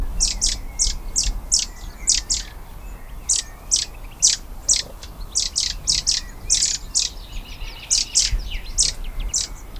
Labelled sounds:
Long-tailed Tit (Aegithalos caudatus)
- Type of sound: call
- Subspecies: tephronotus
- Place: Akseki NP, Antalya Province, Turkey
- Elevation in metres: 700
- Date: 2015-06-05 06:30